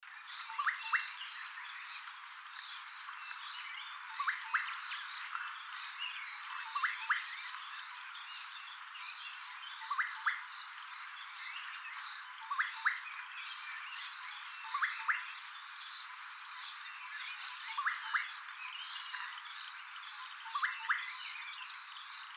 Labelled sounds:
Gorgeous Bushshrike (Telophorus viridis)
- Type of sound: song
- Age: adult
- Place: Mutare, Manicaland Province, Zimbabwe
- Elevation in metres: 1600
- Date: 2019-12-10 07:00
- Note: Bird seen and responding to call up in bushes in an open clearing surrounded by forests at Seldomseen